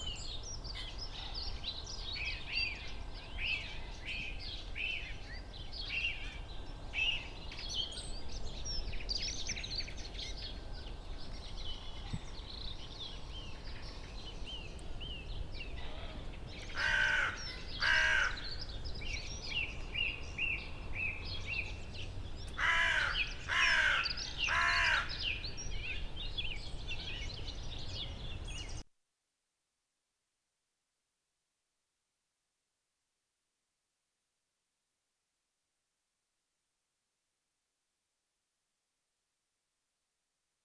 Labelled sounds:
Carrion Crow (Corvus corone)